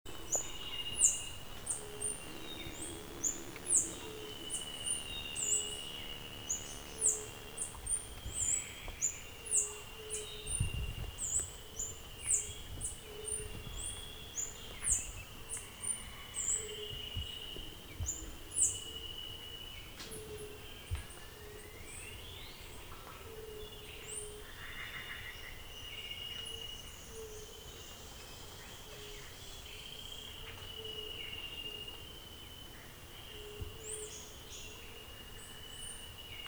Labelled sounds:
Sierra Nevada Brushfinch (Arremon basilicus)
- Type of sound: song
- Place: El Dorado Lodge, Santa Marta, Magdalena, Colombia
- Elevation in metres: 1900
- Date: 2017-03-27 07:30